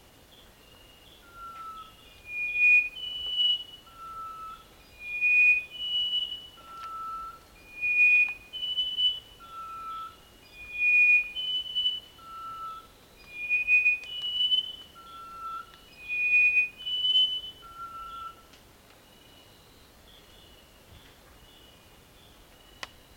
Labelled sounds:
Chestnut-breasted Wren (Cyphorhinus thoracicus)
- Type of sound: song